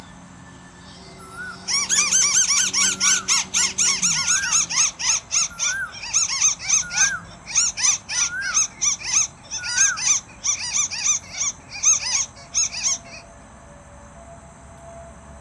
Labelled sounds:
White-browed Crake (Poliolimnas cinereus)
- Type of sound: song
- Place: Yaek Uthayan (near Bangkok), Thawi Watthana, Krung Thep Maha Nakhon, Thailand
- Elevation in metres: 0
- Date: 2023-11-16 07:11